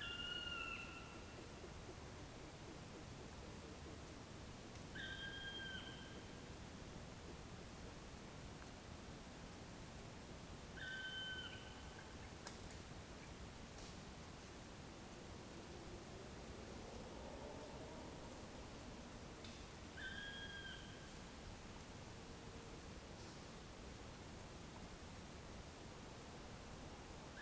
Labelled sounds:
Black Woodpecker (Dryocopus martius)